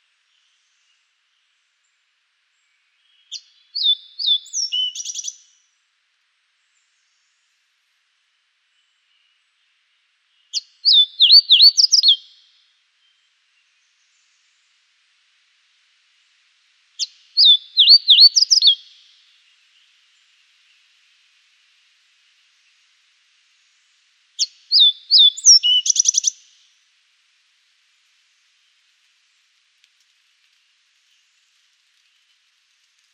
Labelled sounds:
Sooty Fox Sparrow (Passerella unalaschcensis)